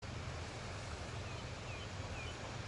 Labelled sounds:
Japanese Thrush (Turdus cardis)
- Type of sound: call, song
- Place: Hiroshima-shi, Hiroshima-ken, Japan
- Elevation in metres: 600
- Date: 2018-05-11 06:59
- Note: short snippet of the soundscape i uploaded earlier today. A short fragment of 3 notes which sounds - to me - like a Song Thrush (Turdus philomelos)...which i'm sure it is not. I have been checking various thrushes and Siberian comes close, but i suspect it's something else let's see thanks in advance for any help, cheers, Gerben edit: thanks Anon for the label 'probably Japanese Thrush'